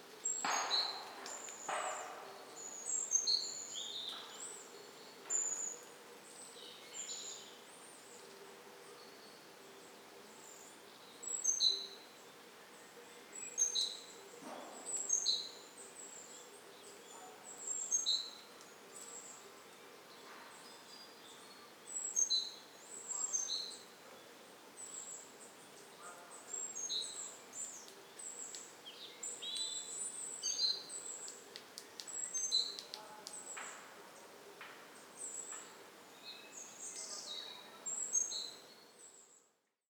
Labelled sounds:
Great Tit (Parus major)
- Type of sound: call